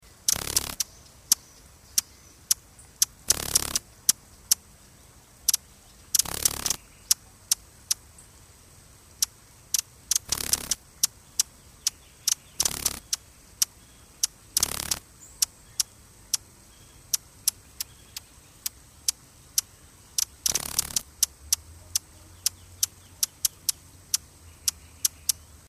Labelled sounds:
Cinnamon Hummingbird (Amazilia rutila)
- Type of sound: alarm call
- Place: Parque Ecológico La Campana, Villa de Álvarez, Villa de Álvarez Municipality, Colima, Mexico
- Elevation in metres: 550
- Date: 2022-05-09 09:30